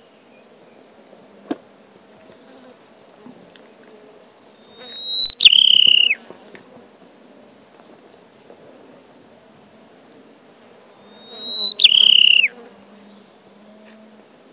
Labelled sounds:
African Rock Pipit (Anthus crenatus)
- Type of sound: song